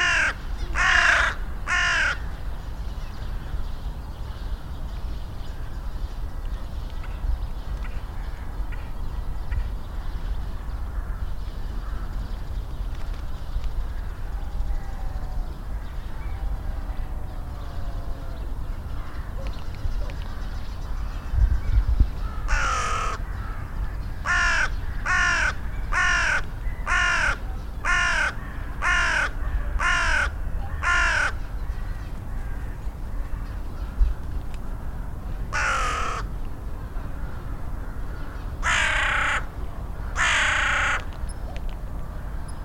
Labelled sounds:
Carrion Crow (Corvus corone)
- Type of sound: call